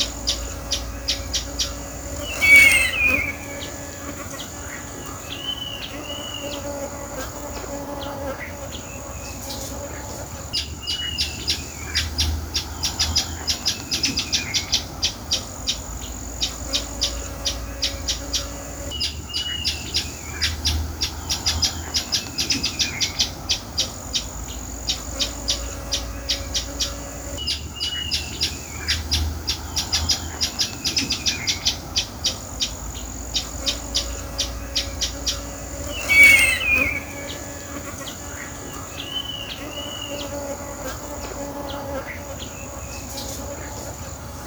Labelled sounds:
Pale-billed Parrotbill (Chleuasicus atrosuperciliaris)
- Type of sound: call